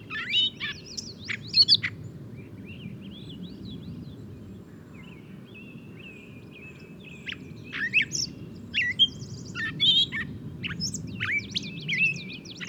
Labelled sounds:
Grey Catbird (Dumetella carolinensis)
- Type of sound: song